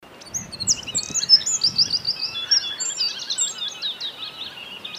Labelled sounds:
Eurasian Wren (Troglodytes troglodytes)
- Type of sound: song
- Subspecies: troglodytes
- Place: Buytenpark, Zoetermeer, Netherlands
- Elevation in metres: 0
- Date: 2010-04-14 20:03